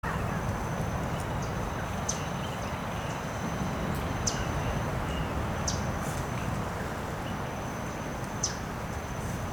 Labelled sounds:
Chestnut-sided Warbler (Setophaga pensylvanica)
- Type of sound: call
- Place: Provincia de Guanacaste, Costa Rica
- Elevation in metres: 110
- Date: 2017-01-22 06:30